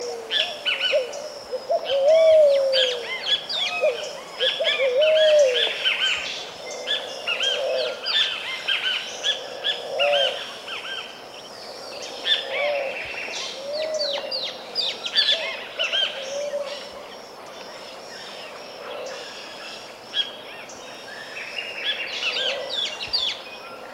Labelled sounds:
Red-billed Pigeon (Patagioenas flavirostris)
- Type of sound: song
- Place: Singayta, San Blas, Nayarit, Mexico
- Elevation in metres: 50
- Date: 2002-03-31 10:30
- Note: ID certainty 100%. (Archiv. tape 145 side A track 5 seq. A)